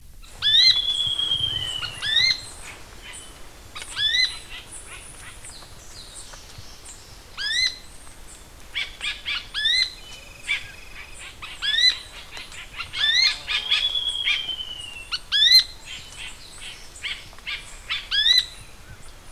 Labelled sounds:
Rufous Spinetail (Synallaxis unirufa)
- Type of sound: song
- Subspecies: unirufa
- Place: Huacamayos ridge, Napo 2000 -, Ecuador
- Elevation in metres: 2200
- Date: 2006-02-13 06:30